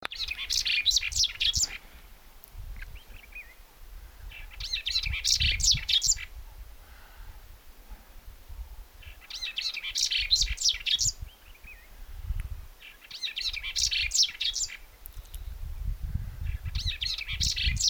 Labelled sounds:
Lark-like Bunting (Emberiza impetuani)
- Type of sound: call
- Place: Bankfontein campsite, Luckhof, Free State, South Africa
- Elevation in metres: 1200
- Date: 2018-05-09 15:30